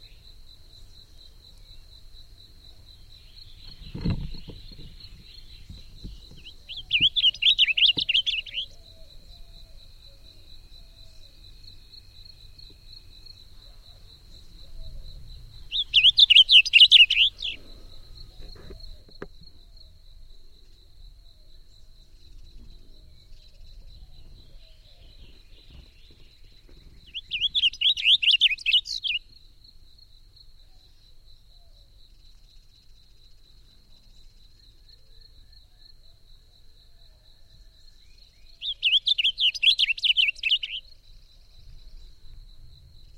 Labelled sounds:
Blue Grosbeak (Passerina caerulea)
- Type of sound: song